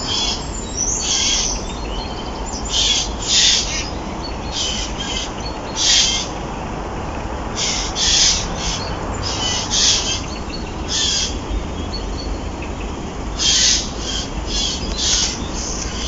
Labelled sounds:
Eurasian Jay (Garrulus glandarius)
- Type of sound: begging call